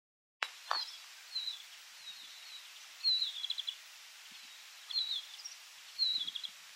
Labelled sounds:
Eurasian Siskin (Spinus spinus)
- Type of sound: flight call
- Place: Beravci, Općina Velika Kopanica, Brod-Posavina County, Croatia
- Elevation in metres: 80
- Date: 2021-10-17 14:00